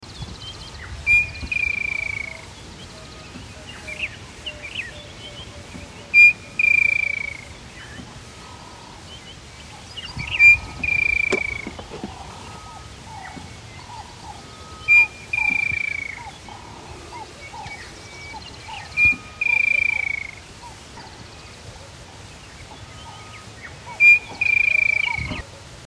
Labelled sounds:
Striped Kingfisher (Halcyon chelicuti)
- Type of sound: call
- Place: Mahonie Loop Drive, Kruger National Park, Limpopo, South Africa
- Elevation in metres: 566
- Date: 2003-10-14
- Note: Score counting final trill as a single note